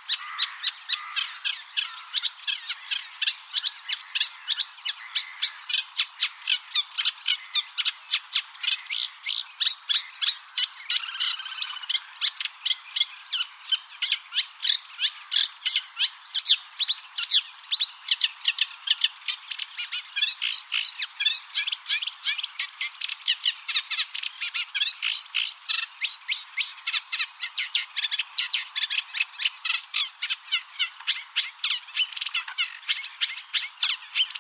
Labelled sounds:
Eurasian Reed Warbler (Acrocephalus scirpaceus)
- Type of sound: song